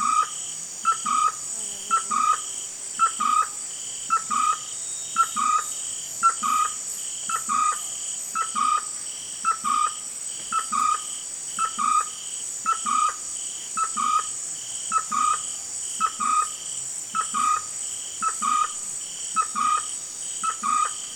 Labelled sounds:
Chestnut-headed Crake (Rufirallus castaneiceps)
- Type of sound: song